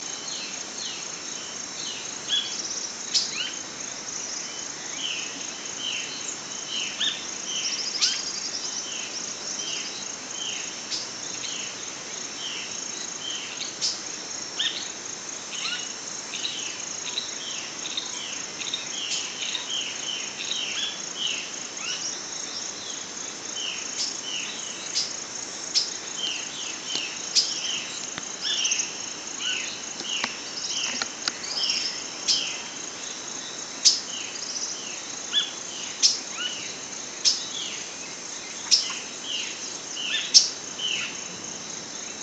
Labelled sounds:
Plain-crowned Spinetail (Synallaxis gujanensis)
- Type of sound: call
- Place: Santa María, Boyacá, Colombia
- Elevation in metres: 800
- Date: 2016-05-25 17:30